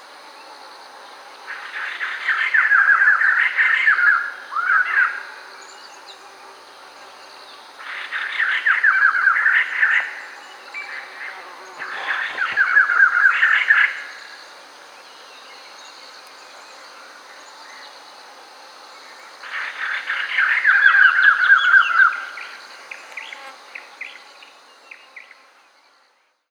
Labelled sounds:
White-crested Laughingthrush (Garrulax leucolophus)
- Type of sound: song